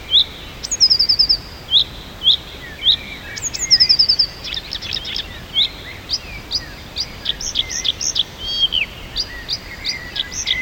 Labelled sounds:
Blyth's Reed Warbler (Acrocephalus dumetorum)
- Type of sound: song